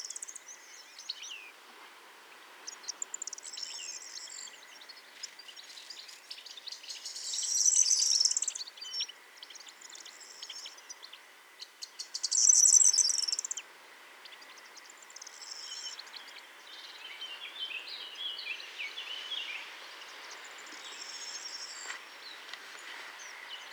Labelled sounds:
European Goldfinch (Carduelis carduelis)